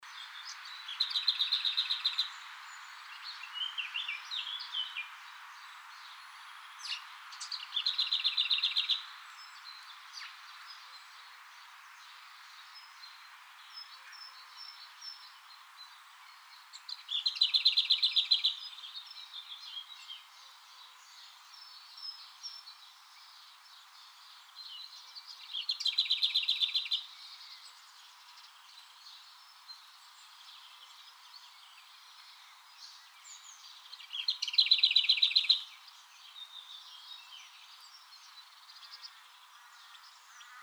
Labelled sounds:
Lesser Whitethroat (Curruca curruca)
- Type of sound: song
- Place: Mortel, Mook en Middelaar, Limburg, Netherlands
- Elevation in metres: 20
- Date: 2020-04-29 07:00